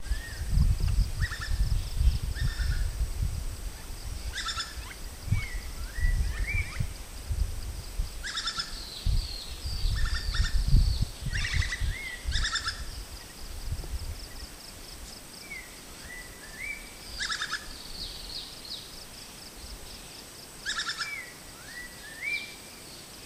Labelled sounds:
Great Slaty Woodpecker (Mulleripicus pulverulentus)
- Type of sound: call
- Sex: female, male
- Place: Temengor, Perak., Malaysia
- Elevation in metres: 500
- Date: 2008-08-31 09:00